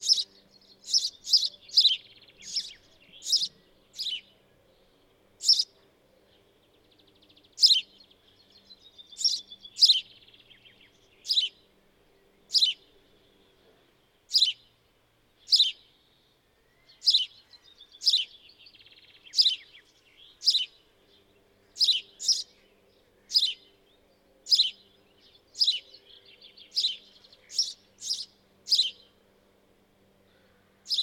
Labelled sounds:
House Sparrow (Passer domesticus)
- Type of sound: song
- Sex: male
- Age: adult
- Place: Bernissart, Hainaut, Wallonie, Belgium
- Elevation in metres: 20
- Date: 2020-04-23 11:00
- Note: HP Filter 750Hz, -6dB. Telinga Pro 5 + H5